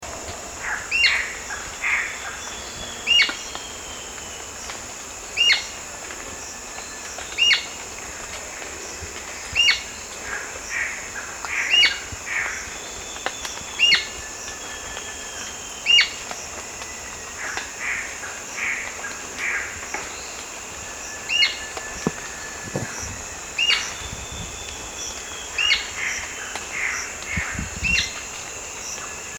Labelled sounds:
Amazonian Royal Flycatcher (Onychorhynchus coronatus)
- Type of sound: song
- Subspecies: castelnaui
- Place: Rio Chandless - Parque Estadual Chandless, Manoel Urbano - Acre, Brazil
- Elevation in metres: 180
- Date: 2019-05-07 07:00